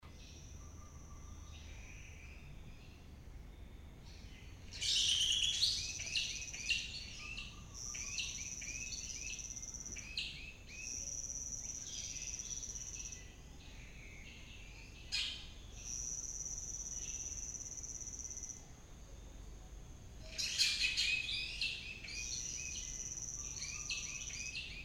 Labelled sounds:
Tooth-billed Bowerbird (Scenopoeetes dentirostris)
- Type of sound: song
- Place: Wongabel, Tablelands Regional, Queensland, Australia
- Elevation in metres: 800
- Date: 2010-10-06 10:30